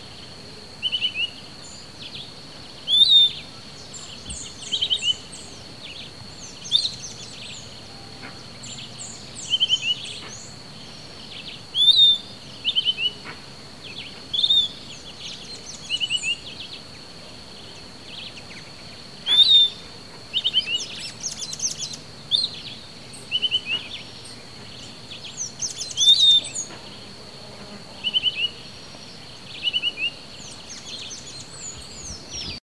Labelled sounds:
Piratic Flycatcher (Legatus leucophaius)
- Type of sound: song